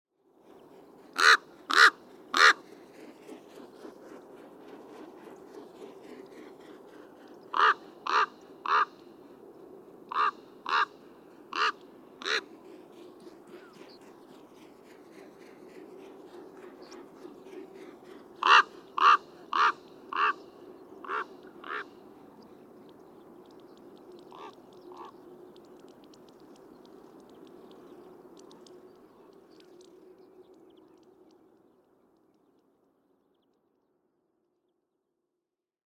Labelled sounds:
Northern Raven (Corvus corax)
- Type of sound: call, flight call
- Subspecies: corax
- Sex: female
- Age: adult
- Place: Gmina Somianka (near Somianka-Parcele), Powiat wyszkowski, Mazowieckie, Poland
- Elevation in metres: 100
- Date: 2021-01-23 06:00
- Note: Road noise in the background